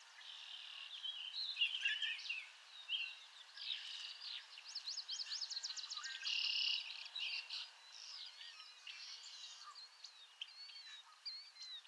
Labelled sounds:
Red-winged Blackbird (Agelaius phoeniceus)